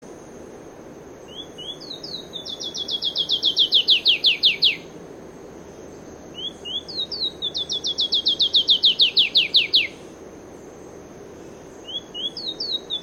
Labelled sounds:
Buff-rumped Warbler (Myiothlypis fulvicauda)